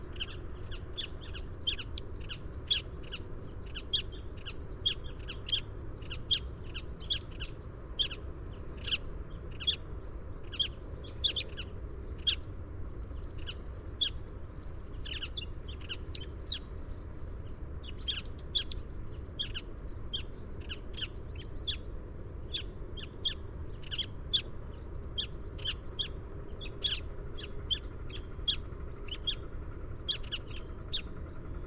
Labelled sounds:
Grey Silky-flycatcher (Ptiliogonys cinereus)
- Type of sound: call
- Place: Botanical Garden UNAM, Mexico
- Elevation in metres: 2300
- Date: 2014-02-12 07:30
- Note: a small group of 5 or 6 birds together calling